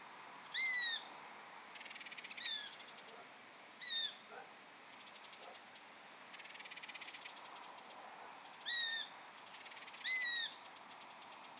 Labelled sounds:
Eurasian Sparrowhawk (Accipiter nisus)
- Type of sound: begging call